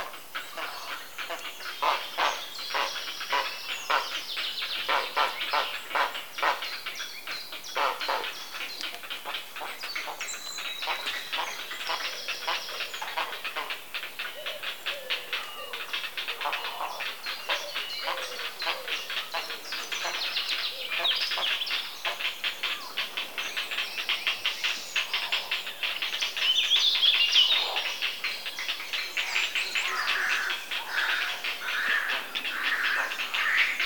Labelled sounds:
Grey Heron (Ardea cinerea)